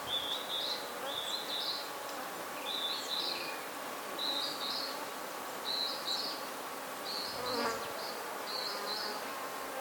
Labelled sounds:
Rufous Hawk-Cuckoo (Hierococcyx hyperythrus)
- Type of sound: song
- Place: Namwon-si, Jeollabuk-do, South Korea
- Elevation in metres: 1600
- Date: 2020-06-27 9:21